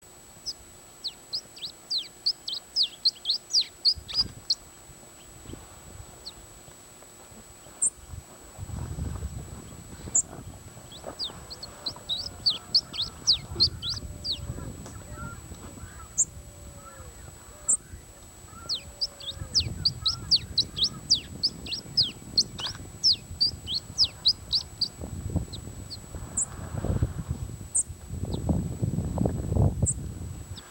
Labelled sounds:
Black-and-rufous Warbling Finch (Poospiza nigrorufa)
- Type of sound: call, song
- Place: Reserva Biológica do Mato Grande - Arroio Grande, Rio Grande do Sul, Brazil
- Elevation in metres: 0
- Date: 2008-05-17 08:11